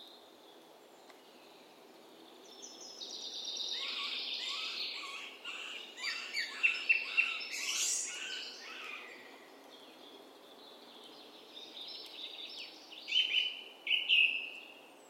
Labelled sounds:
Song Thrush (Turdus philomelos)
- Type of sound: song